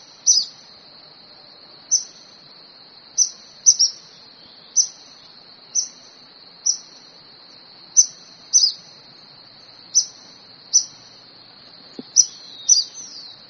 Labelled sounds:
Black Phoebe (Sayornis nigricans)
- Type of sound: song